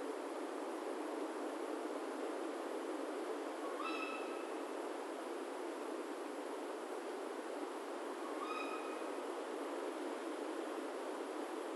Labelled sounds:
Tawny Owl (Strix aluco)
- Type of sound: call